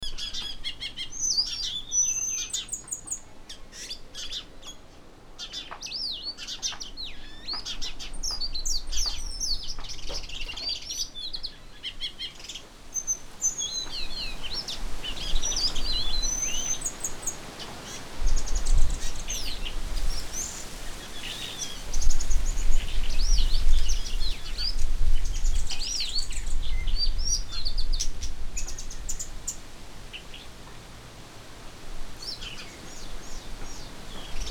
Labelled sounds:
Madagascar Magpie-Robin (Copsychus albospecularis)
- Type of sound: song
- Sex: male
- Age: adult
- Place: Antsiranana, Diana, Antsiranana Province, Madagascar
- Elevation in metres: 70
- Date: 2020-04-24 08:30
- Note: Somewhat unusual, Acrocephalus-like song. Faster, with fewer pauses, and fewer of the long whistled notes that are usually part of this species' song. Same bird as in XC583861